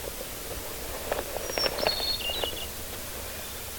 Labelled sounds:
Ruddy-capped Nightingale-Thrush (Catharus frantzii)
- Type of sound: song
- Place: Bajo Gloria, Genesis II Natural Area, Costa Rica
- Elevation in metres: 2300
- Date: 1992-03-25
- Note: 90% certain of ID, bird not seen. Very similar to North American Hermit Thrush (Catharus guttatus)